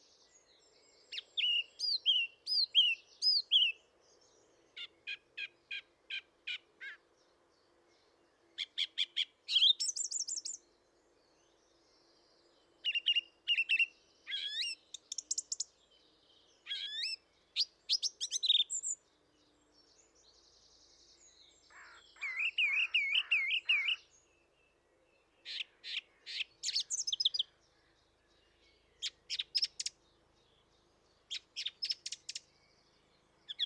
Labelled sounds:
Song Thrush (Turdus philomelos)